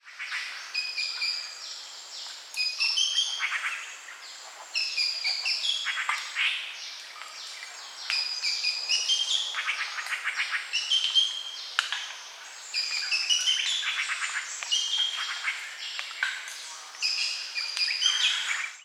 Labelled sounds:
Crow-billed Drongo (Dicrurus annectens)
- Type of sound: call, subsong
- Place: Ketam Mangroves, Pulau Ubin, Singapore
- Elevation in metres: 10
- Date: 2021-02-06 10:30